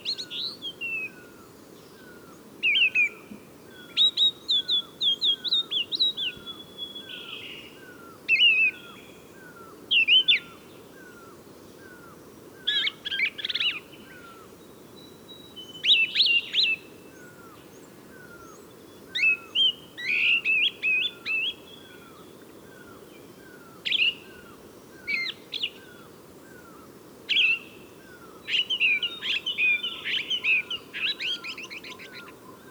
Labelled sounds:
Grey-winged Blackbird (Turdus boulboul)
- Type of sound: song